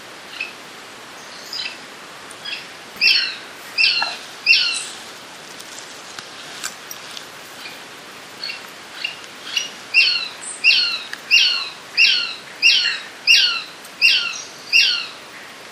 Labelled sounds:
Ochre-bellied Flycatcher (Mionectes oleagineus)
- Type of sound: song
- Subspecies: oleagineus
- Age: adult
- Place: ESEC de Murici, Murici-AL, Alagoas, Brazil
- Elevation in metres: 600
- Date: 2022-01-11 10:44